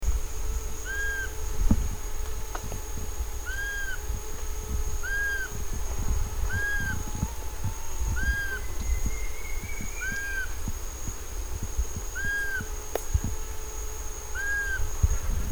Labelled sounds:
Swainson's Flycatcher (Myiarchus swainsoni)
- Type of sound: song
- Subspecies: swainsoni
- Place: Forestal Belga (Cruce Caballero), San Pedro, Misiones, Argentina
- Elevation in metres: 420
- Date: 2019-10-11 10:00
- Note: BLL516-62 "AVES ARGENTINAS/AOP Inventario Fauna"